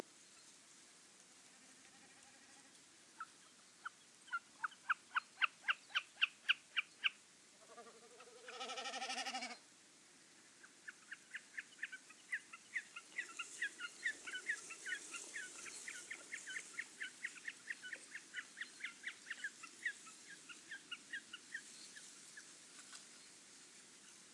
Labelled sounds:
Common Snipe (Gallinago gallinago)
- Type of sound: flight call, song
- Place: Lawki Swamp, Biebrza NP, Gm. Trzcianne, moniecki, podlaskie, Poland
- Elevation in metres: 100
- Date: 2020-05-20 18:20